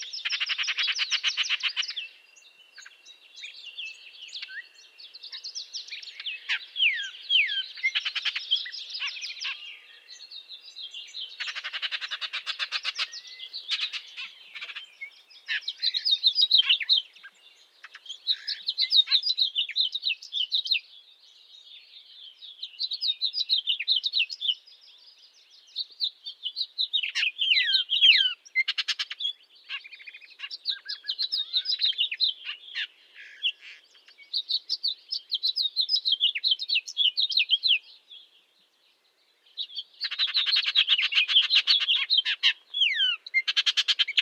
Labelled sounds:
Bullock's Oriole (Icterus bullockii)